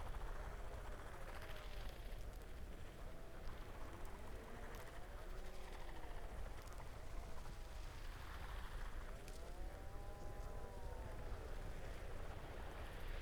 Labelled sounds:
Atlantic Puffin (Fratercula arctica)